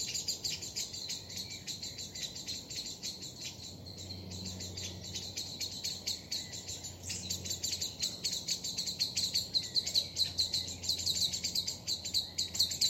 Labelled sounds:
Common Blackbird (Turdus merula)
- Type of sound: alarm call